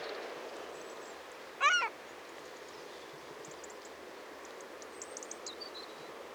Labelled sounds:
European Herring Gull (Larus argentatus)
- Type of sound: flight call
- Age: adult
- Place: Île-de-Sein, Finistère, Bretagne, France
- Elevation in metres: 0
- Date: 2019-10-12 09:00